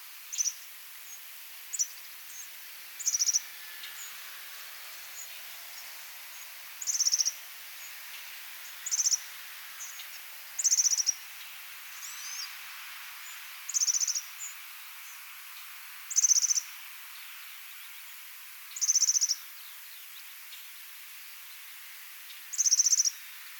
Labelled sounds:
European Serin (Serinus serinus)
- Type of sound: call, flight call
- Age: adult, juvenile
- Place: Naletilićeva 88 (near Zagreb), Grad Zagreb, Croatia
- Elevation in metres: 110
- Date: 2022-06-15 08:00